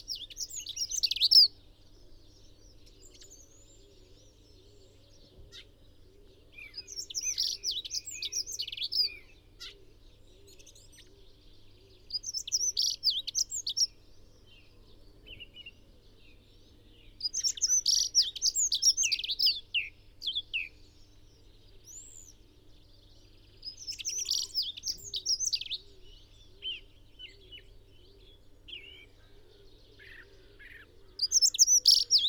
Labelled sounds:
Dunnock (Prunella modularis)
- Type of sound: song